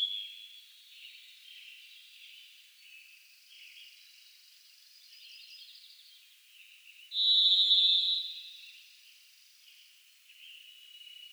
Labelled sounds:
Varied Thrush (Ixoreus naevius)
- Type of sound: song